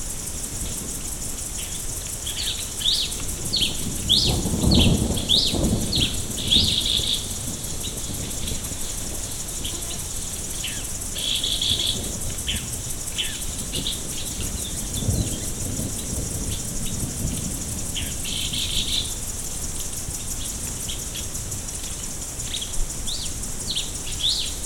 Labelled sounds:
Three-striped Flycatcher (Conopias trivirgatus)
- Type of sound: call
- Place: Puerto Canoas, Iguazú, Misiones, Argentina
- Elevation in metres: 220
- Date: 2005-01-24 12:00
- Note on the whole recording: A family of flycatchers. Flycatcher had a dark cap. See discussion